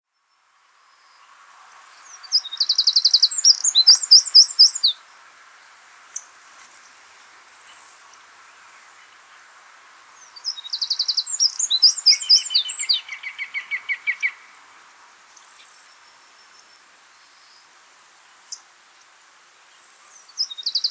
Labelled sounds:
Eurasian Wren (Troglodytes troglodytes)
- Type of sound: song
- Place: Naturpark Stromberg-Heuchelberg, Baden-Württemberg, Germany
- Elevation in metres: 220
- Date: 2014-08-04